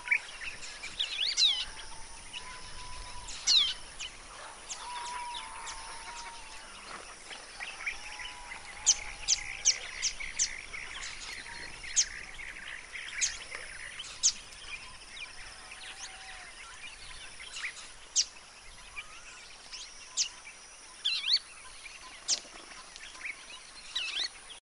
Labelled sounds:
Green-headed Sunbird (Cyanomitra verticalis)
- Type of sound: call